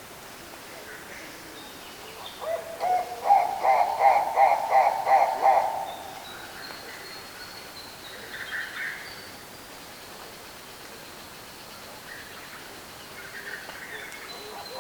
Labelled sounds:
Livingstone's Turaco (Tauraco livingstonii)
- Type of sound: song